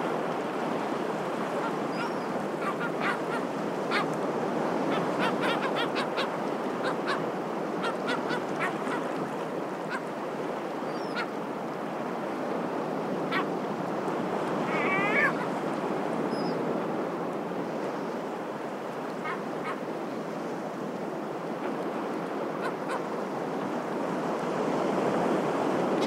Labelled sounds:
Heermann's Gull (Larus heermanni)
- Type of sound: call